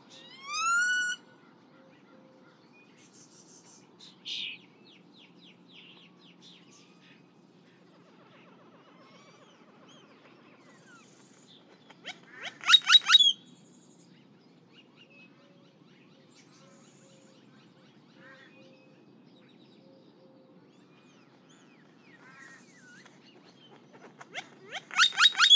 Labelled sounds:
Great-tailed Grackle (Quiscalus mexicanus)
- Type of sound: song